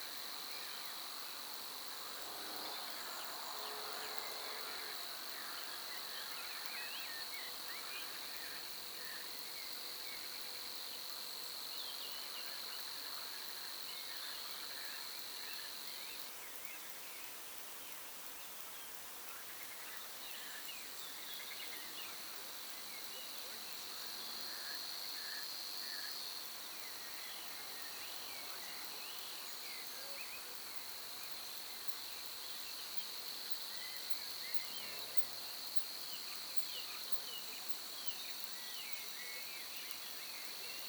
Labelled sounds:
Savi's Warbler (Locustella luscinioides)